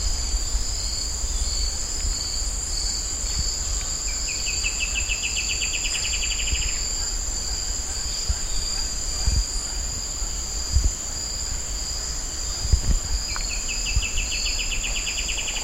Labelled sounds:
Pygmy Antwren (Myrmotherula brachyura)
- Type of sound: song
- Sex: male
- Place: Manaus, Amazonas, Brazil
- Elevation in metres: 130
- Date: 2014-03-12 16:00